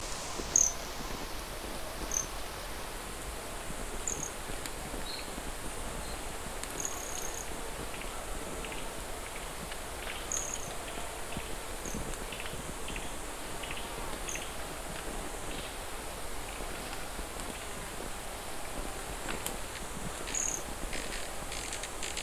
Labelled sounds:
Orange-throated Sunangel (Heliangelus mavors)
- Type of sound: call
- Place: Guaramacal NP, Trujillo 1600 -, Venezuela
- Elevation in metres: 3000
- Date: 1997-12-29 09:00